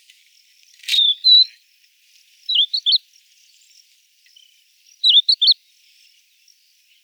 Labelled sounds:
Crested Lark (Galerida cristata)
- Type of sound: flight call
- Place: Grosseto, Provincia di Grosseto, Toscana, Italy
- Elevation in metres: 0
- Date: 2015-05-30 10:00